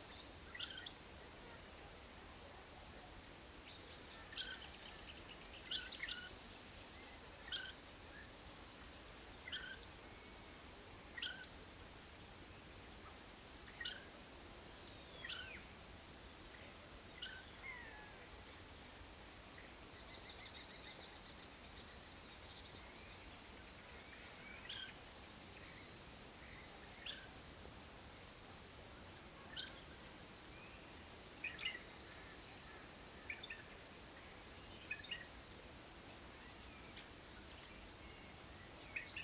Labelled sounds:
Iberian Grey Shrike (Lanius meridionalis)
- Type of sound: song